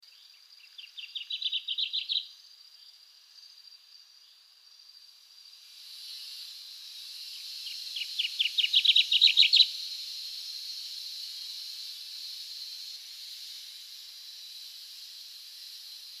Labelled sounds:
Two-banded Warbler (Myiothlypis bivittata)
- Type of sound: song
- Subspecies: bivittata
- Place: Refugio Volcanes, Samaipata, Florida, Santa Cruz Department, Bolivia
- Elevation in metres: 1000
- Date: 2021-11-23 05:21